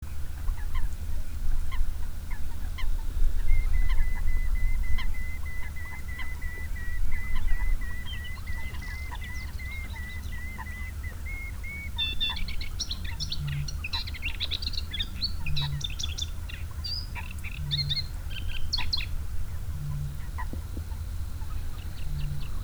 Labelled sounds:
Moustached Warbler (Acrocephalus melanopogon)
- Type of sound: song
- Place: Apanasenkovskiy rayon, Stavropolskiy kray, Russian Federation
- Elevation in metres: 10
- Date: 2017-04-14 04:30